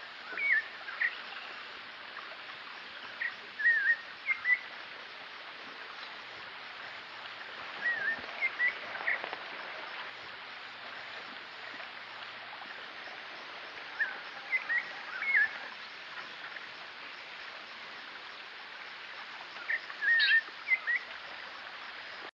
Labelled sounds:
Pale-breasted Thrush (Turdus leucomelas)
- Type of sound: song